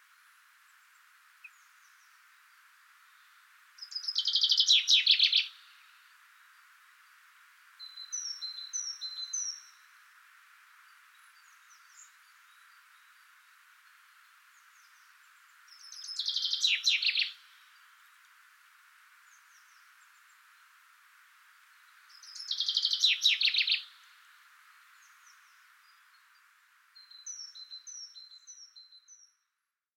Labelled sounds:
Common Chaffinch (Fringilla coelebs)
- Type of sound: song